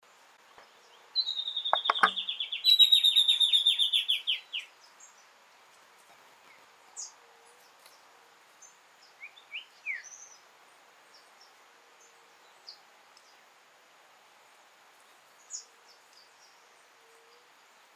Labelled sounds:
White-bellied Antbird (Myrmeciza longipes)
- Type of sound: duet, song
- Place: Finca Ecoturística San Javier, vereda Chucuni, Ibagué, Tolima, Colombia
- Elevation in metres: 700
- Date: 2021-07-16 09:55